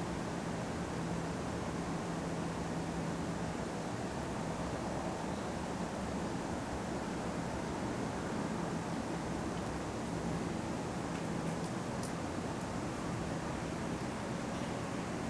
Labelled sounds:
Western Barn Owl (Tyto alba)
- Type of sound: nocturnal flight call